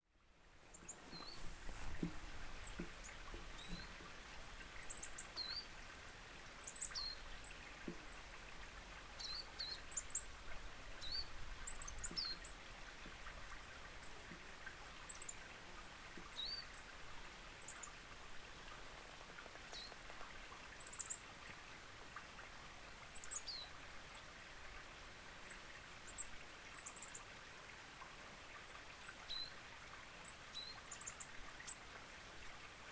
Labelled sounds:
Coal Tit (Periparus ater)
- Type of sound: call
- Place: Rùm, Highland Council, Scotland, United Kingdom
- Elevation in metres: 30
- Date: 2021-08-29 09:30
- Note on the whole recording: small feeding flock